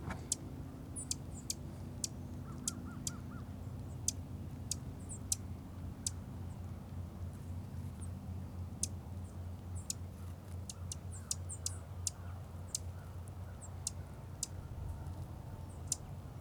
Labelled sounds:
LeConte's Sparrow (Ammospiza leconteii)
- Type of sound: call, flight call
- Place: 10 (near Robeline), Natchitoches Parish, Louisiana, United States
- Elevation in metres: 30
- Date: 2014-12-21 08:14
- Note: Fol XC217450. Again, mostly regarding chip, many SASP close by